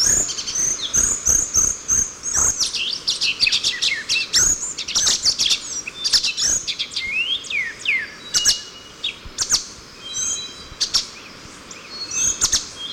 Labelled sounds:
Ochre-breasted Tanager (Chlorothraupis stolzmanni)
- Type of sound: dawn song